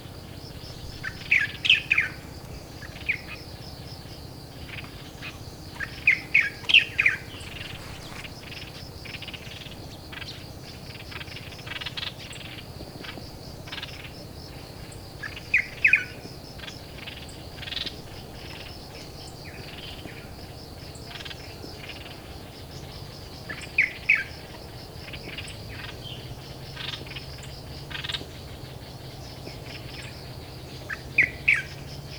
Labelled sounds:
Light-vented Bulbul (Pycnonotus sinensis)
- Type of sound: song